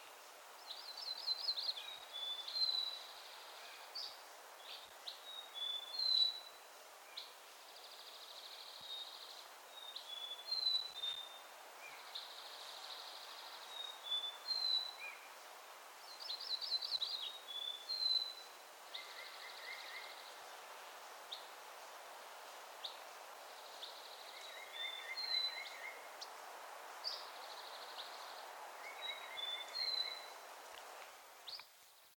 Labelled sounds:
American Dusky Flycatcher (Empidonax oberholseri)